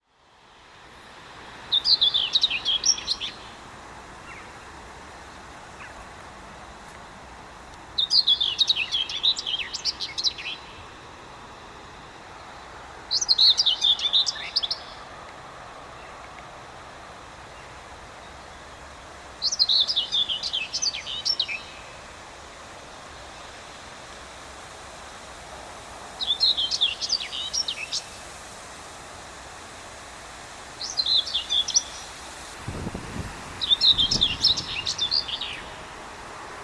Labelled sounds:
Common Whitethroat (Curruca communis)
- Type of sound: song
- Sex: male
- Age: adult
- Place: Genneper Parken, Eindhoven, Noord-Brabant, Netherlands
- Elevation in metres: 20
- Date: 2020-07-03 11:01
- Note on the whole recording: Wind noise/audacity